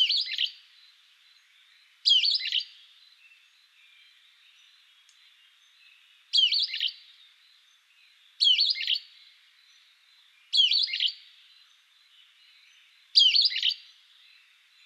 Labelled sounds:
Sulphur-bellied Flycatcher (Myiodynastes luteiventris)
- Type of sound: dawn song